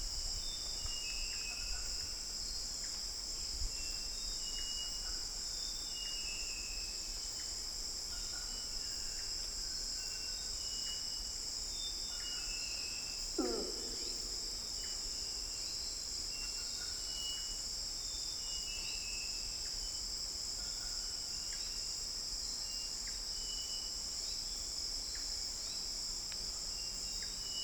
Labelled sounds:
Papuan Eagle (Harpyopsis novaeguineae)
- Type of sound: call